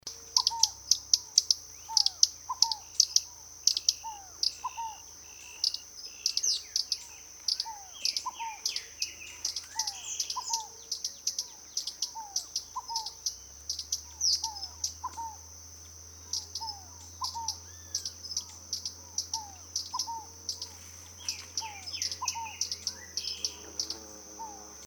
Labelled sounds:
Common Tody-Flycatcher (Todirostrum cinereum)
- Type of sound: call
- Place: Januária, Minas Gerais, Brazil
- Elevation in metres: 800
- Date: 2002-02-10 08:16
- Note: Road along left bank of Rio Sao Francisco. Riparian thickets and farmland